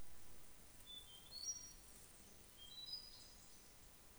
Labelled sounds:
Yellow-bellied Warbler (Abroscopus superciliaris)
- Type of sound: song
- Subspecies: superciliaris
- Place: Chongzuo, Guangxi, China
- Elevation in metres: 220
- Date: 2023-02-25 08:02